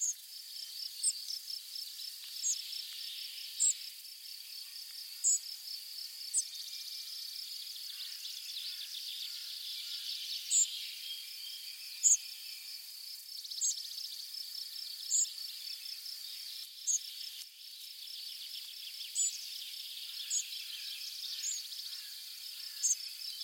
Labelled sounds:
Spotted Flycatcher (Muscicapa striata)